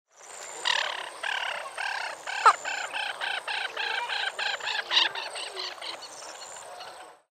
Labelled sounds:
African Jacana (Actophilornis africanus)
- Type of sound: call
- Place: Lake Awassa, Ethiopia
- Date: 2015-12-16 17:00